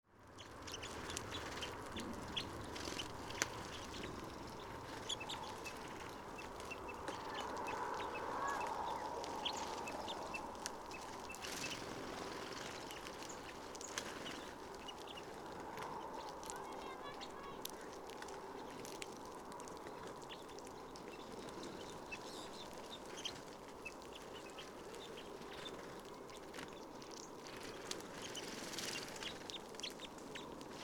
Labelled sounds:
Red Crossbill (Loxia curvirostra)
- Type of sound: call
- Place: Almnäs, Hjo, Västergötland, Sweden
- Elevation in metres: 100
- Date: 2015-01-31 14:34
- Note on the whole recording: A flock mixed with a few Two-barred Crossbill